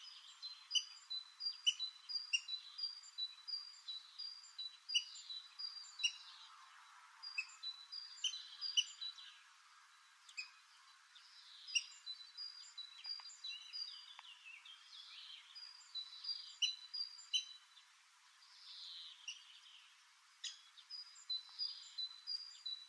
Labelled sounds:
Water Rail (Rallus aquaticus)
- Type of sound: call